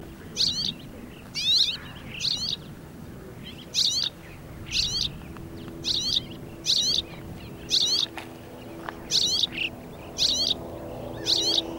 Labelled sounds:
Rock Sparrow (Petronia petronia)
- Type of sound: call
- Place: Oukaïmeden, Al Haouz, Marrakech-Safi, Morocco
- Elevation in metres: 2600
- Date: 2017-04-02 13:00